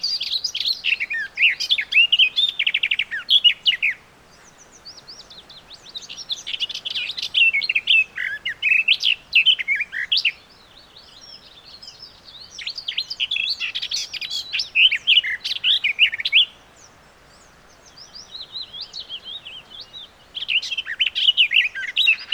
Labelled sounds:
Garden Warbler (Sylvia borin)